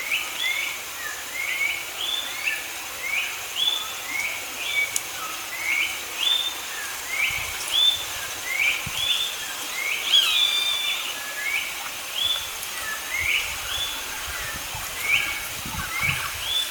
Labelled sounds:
Orange-backed Troupial (Icterus croconotus)
- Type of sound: song
- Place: Rosário Oeste, Mato Grosso, Brazil
- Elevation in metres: 200
- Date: 2013-08-03 10:26